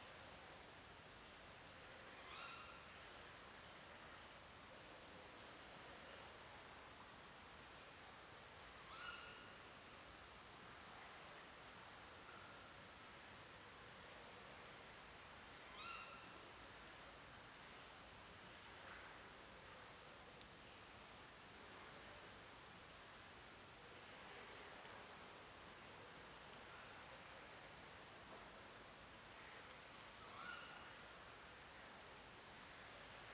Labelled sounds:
Tawny Owl (Strix aluco)